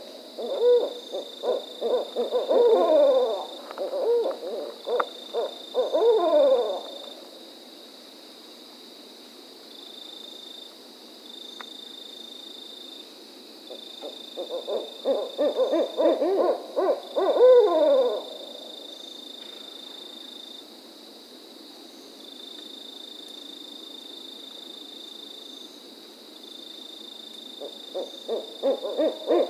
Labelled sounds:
Barred Owl (Strix varia)